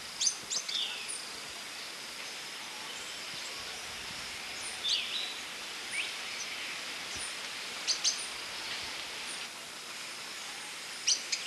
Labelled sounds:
Alagoas Tyrannulet (Phylloscartes ceciliae)